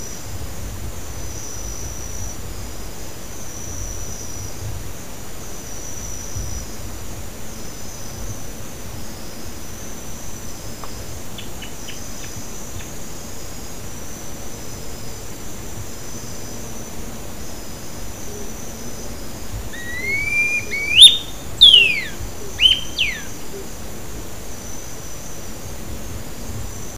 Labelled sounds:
Pale-bellied Mourner (Rhytipterna immunda)
- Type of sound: song